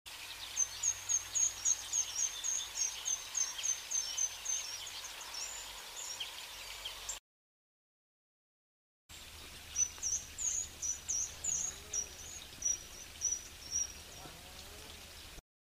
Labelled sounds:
Short-toed Treecreeper (Certhia brachydactyla)
- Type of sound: call
- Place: arroyo algarbe, hinojos, huelva, andalucía, Spain
- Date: 2015-12-10
- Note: Un par de llamadas recogidas en unas horas de grabación. Este lugar es un rico mosaico de ecosistemas cuyo cordón umbilical es un cauce de arroyo ahora seco por la falta de lluvias que hemos tenido este otoño. Hay alguna alameda con árboles de sorprendente tamaño, carrizal y tarajal, pero la mayor parte de la vegetación de las orillas ha desaparecido por la acción de los agricultores. Más allá hay una serie de eriales, viñedos, cercados de ganado, pinares, y restos de bosques de quercíneas. Las grabaciones han sido realizadas en un pequeño cauce afluente del arroyo principal que debe tener un manantial por lo cual es el único lugar que ofrece agua disponible en una gran distancia. Por este motivo hay allí montones de pajarillos que por la tarde se congregan para bañarse y beber. Otro motivo es que la vegetación riparia formada por un denso zarzal y zonas de carrizo se ha respetado